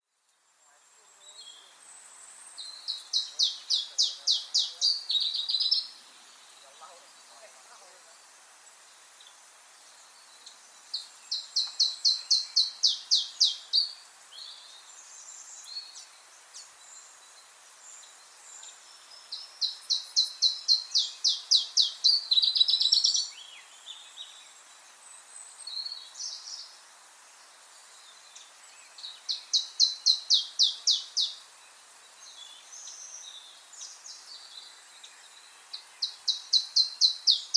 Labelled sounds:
Iberian Chiffchaff (Phylloscopus ibericus)
- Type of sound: song
- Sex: male
- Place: Estuário do Âncora, Caminha, Viana do Castelo, Portugal
- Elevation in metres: 0
- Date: 0202-05-21 11:45